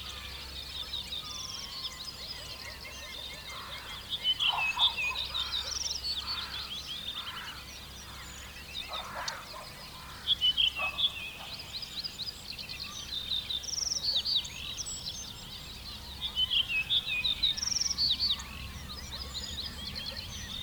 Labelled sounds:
Redwing (Turdus iliacus)
- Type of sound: song